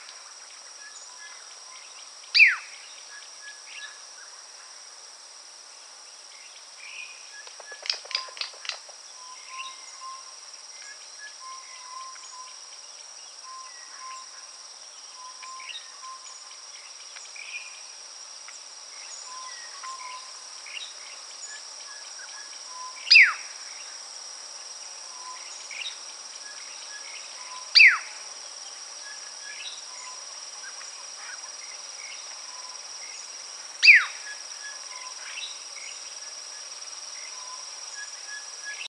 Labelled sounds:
Black-backed Puffback (Dryoscopus cubla)